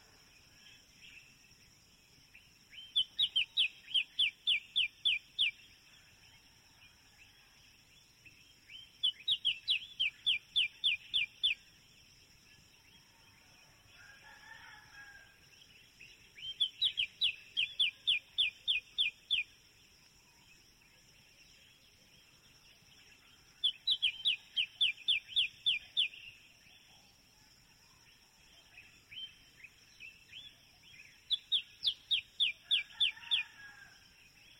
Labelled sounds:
Splendid Sunbird (Cinnyris coccinigastrus)
- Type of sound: song